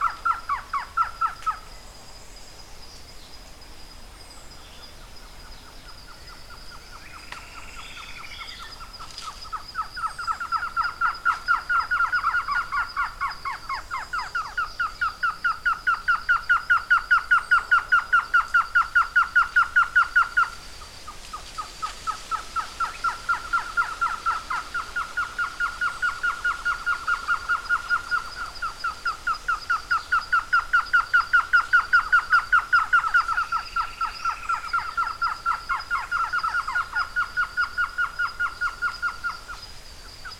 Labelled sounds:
Blue-crowned Trogon (Trogon curucui)
- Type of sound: song